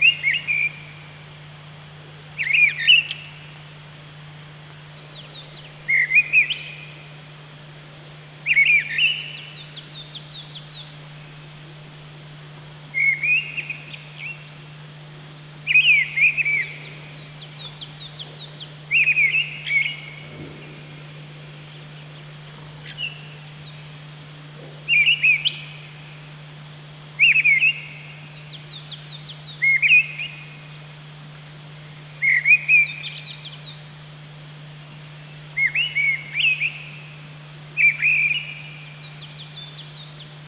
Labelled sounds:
Mistle Thrush (Turdus viscivorus)
- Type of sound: song